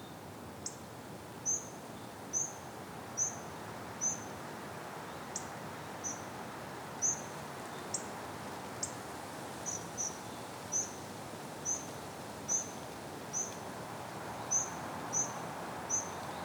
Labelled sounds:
Hawfinch (Coccothraustes coccothraustes)